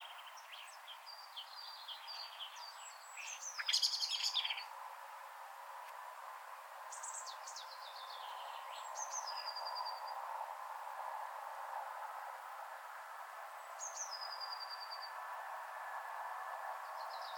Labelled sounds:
Eurasian Blue Tit (Cyanistes caeruleus)
- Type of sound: call, song
- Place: Neuburg-Schrobenhausen (near Neuburg), Oberbayern, Bayern, Germany
- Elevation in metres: 380
- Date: 2015-03-28 08:30
- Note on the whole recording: & "call-juvenile" -- -at rim of mixed forest in an 'snag-tree area'-- sound was trapped! ...sorry for the cars; and farmer machines nearby at the fields !!! -- "Vielen Dank an Hr. Maximilian R.! -der meinen recorder Vorort Brachte"--